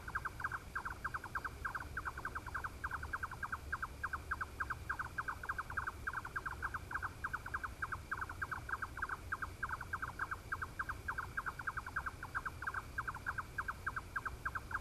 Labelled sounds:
Red-necked Nightjar (Caprimulgus ruficollis)